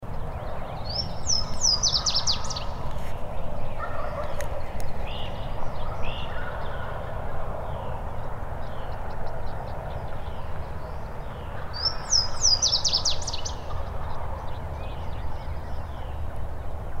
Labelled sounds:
Louisiana Waterthrush (Parkesia motacilla)
- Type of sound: song
- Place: Konza Prairie Nature Preserve, Riley County, Kansas, United States
- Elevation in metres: 320
- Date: 2017-05-12 05:50
- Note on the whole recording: Natural song from birds in woodland area adjacent to McDowell Creek at first light